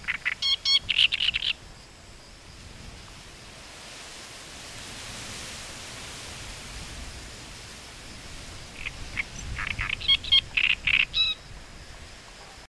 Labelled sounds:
Great Reed Warbler (Acrocephalus arundinaceus)
- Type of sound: song